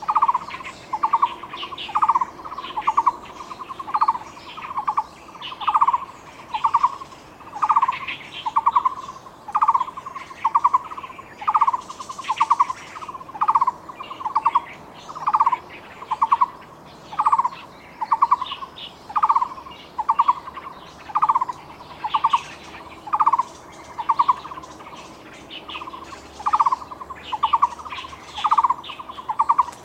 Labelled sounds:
Taiwan Barbet (Psilopogon nuchalis)
- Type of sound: song